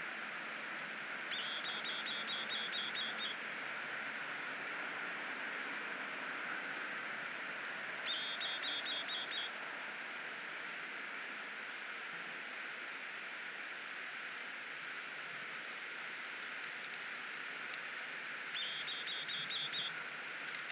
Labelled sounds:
White-throated Hummingbird (Leucochloris albicollis)
- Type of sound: song